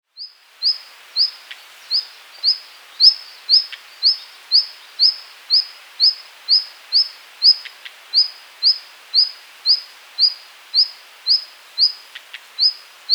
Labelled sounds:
Red-flanked Bluetail (Tarsiger cyanurus)
- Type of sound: call
- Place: Ridder, Ivanovskiy Mountains, Kazakhstan
- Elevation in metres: 1300
- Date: 2013-06-29 15:00
- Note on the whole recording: Whistle and 'trk' calls